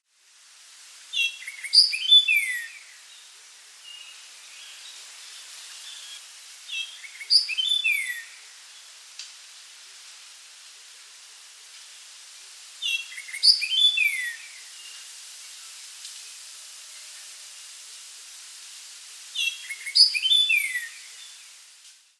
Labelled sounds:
Cinnamon-bellied Saltator (Saltator grandis)
- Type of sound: song
- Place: Hotel Bougainvillea, San Jose, Costa Rica
- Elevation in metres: 1200
- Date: 2019-07-13 04:00